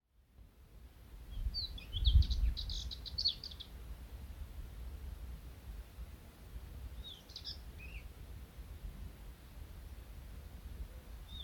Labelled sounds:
Western Subalpine Warbler (Curruca iberiae)
- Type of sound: song
- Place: Le Tholonet, Arrondissement d'Aix-en-Provence, Provence-Alpes-Côte d'Azur, France
- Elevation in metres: 340
- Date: 2022-06-14 08:50